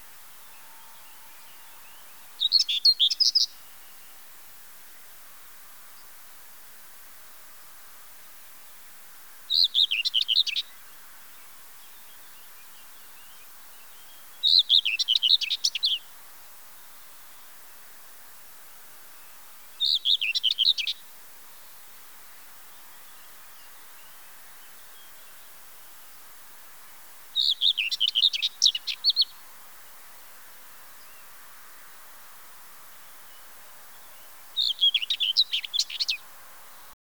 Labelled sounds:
Common Whitethroat (Curruca communis)
- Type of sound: song